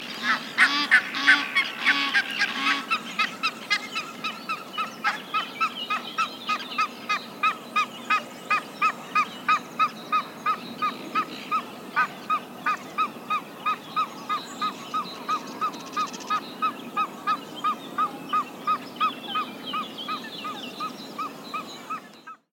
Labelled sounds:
Barnacle Goose (Branta leucopsis)
- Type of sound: flight call
- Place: Gampelen, Erlach, Bern, Switzerland
- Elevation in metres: 420
- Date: 2018-04-23 10:30